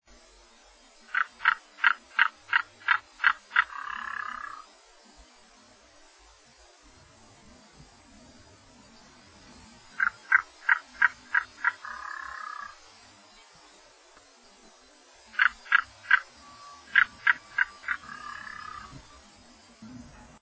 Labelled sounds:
Crested Caracara (Caracara plancus)
- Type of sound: call
- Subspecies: plancus
- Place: Estancia S. Juan Poriahu, Corrientes -27.42, -57.11, Argentina
- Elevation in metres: 70
- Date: 1998-06-17 08:30
- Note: A caracara calling and displaying (head thrown backwards) on the ground, near other caracara that remained silent. Both flew away together